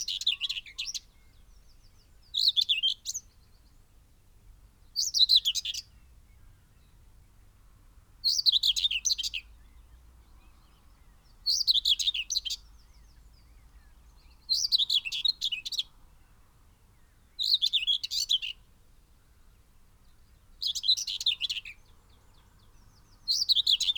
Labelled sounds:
Common Whitethroat (Curruca communis)
- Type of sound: song